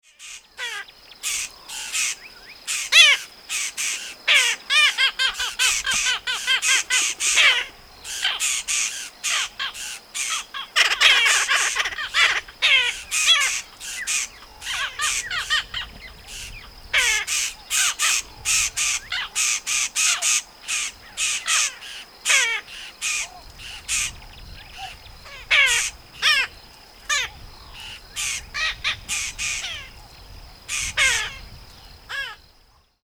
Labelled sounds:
Stresemann's Bushcrow (Zavattariornis stresemanni)
- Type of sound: call
- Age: juvenile
- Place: Dida Tuyura, Yabello Wildlife Sanctuary, Ethiopia
- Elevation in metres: 1500
- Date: 2013-05-21 17:00
- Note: Chick chattering and contact calls